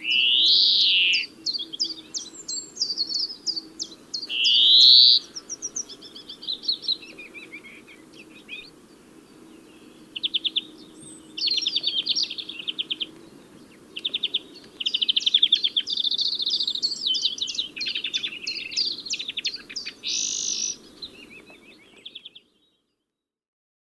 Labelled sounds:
European Greenfinch (Chloris chloris)
- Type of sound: song